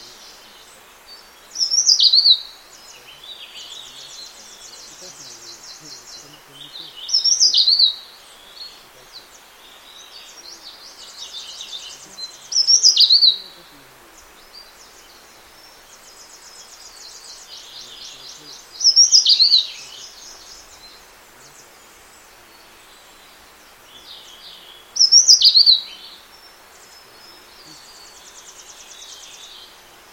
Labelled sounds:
Chestnut-headed Tesia (Cettia castaneocoronata)
- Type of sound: song